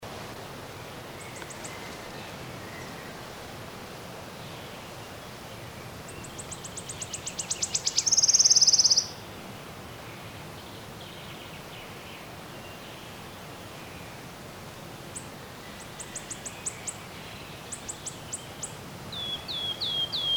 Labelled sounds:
Wood Warbler (Phylloscopus sibilatrix)
- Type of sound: song
- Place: Hallands Väderö, Sweden
- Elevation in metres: 5
- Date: 2010-05-27 14:45